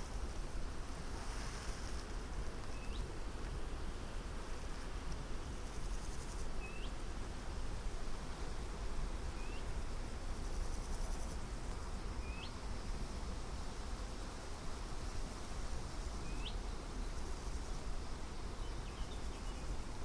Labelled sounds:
Willow Warbler (Phylloscopus trochilus)
- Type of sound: call